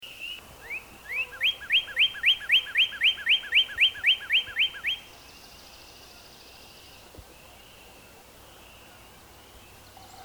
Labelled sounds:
Northern Cardinal (Cardinalis cardinalis)
- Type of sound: song
- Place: Town of Poland (near Falconer), Chautauqua County, New York, United States
- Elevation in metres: 380
- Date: 2016-04-23 06:00
- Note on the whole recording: 4db boost given, No noise reduction or filtering used